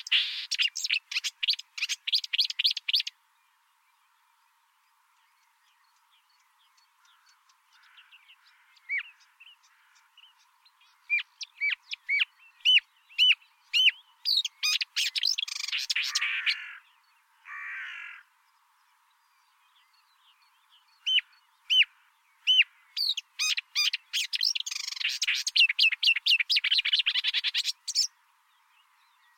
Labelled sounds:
Marsh Warbler (Acrocephalus palustris)
- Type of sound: song